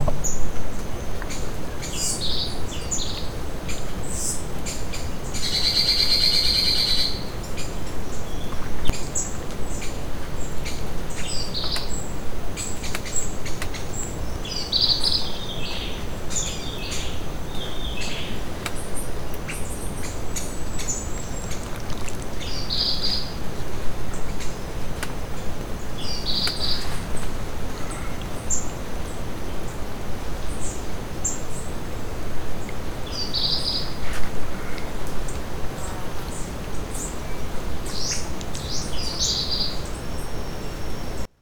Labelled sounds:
Smoky-brown Woodpecker (Leuconotopicus fumigatus)
- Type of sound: call, song
- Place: Reserva Natural río Ñambí, Vereda el Barro, Altaquer, Barbacoas, Nariño., Colombia
- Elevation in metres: 1100
- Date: 2014-01-31 12:02